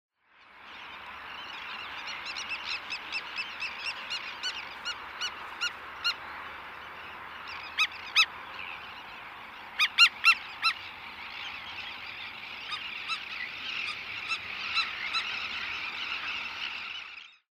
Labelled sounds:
Elegant Tern (Thalasseus elegans)
- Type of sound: flight call
- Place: Bolsa Chica Ecological Preserve, Huntington Beach, Orange County, California, United States
- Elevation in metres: 0
- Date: 2015-04-09 09:24
- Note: several flying to colony